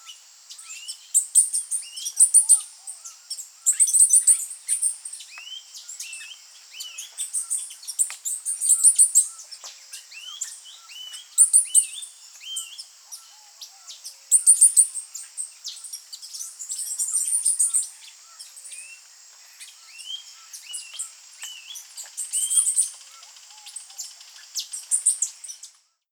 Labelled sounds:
Opal-rumped Tanager (Tangara velia)
- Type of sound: call
- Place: Sani Lodge, Sucumbíos, Ecuador
- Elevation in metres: 240
- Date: 2019-06-29 10:00
- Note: calls of a small group, same as XC484677